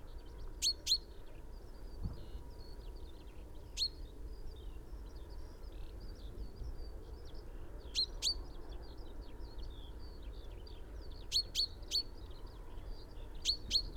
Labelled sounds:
Common Chaffinch (Fringilla coelebs)